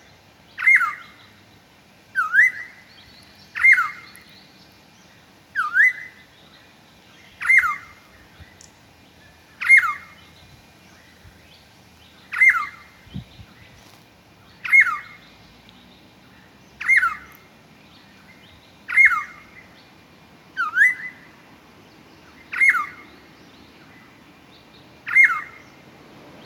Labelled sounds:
Little Friarbird (Philemon citreogularis)
- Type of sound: dawn song